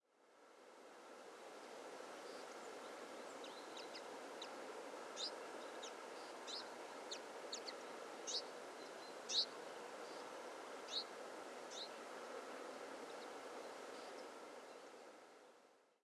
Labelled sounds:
Twite (Linaria flavirostris)
- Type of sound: flight call
- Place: Landsort, Nynäshamn Municipality, Stockholms län, Sweden
- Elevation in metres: 10
- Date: 2022-10-30 09:30